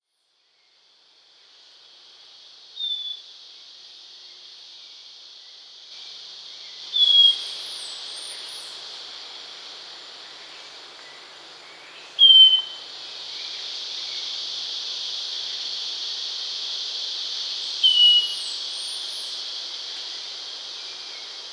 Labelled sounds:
Southern Nightingale-Wren (Microcerculus marginatus)
- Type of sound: song
- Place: Milpe, Pichincha, Ecuador
- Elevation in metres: 1200
- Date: 2015-02-20 09:30
- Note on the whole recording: Many thanks to Dan Lane for the identification! Sennheiser ME66 + K6 + FEL 3.5 MX + Sony PCM-M10; lo-cut filter (1000Hz, 6dB) and fade in/fade out with Audacity